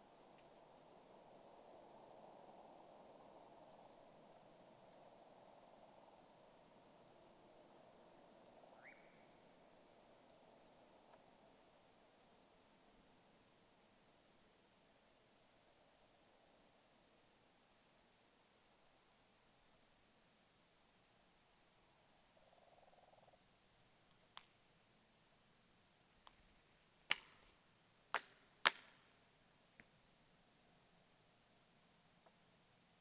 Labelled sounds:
European Nightjar (Caprimulgus europaeus)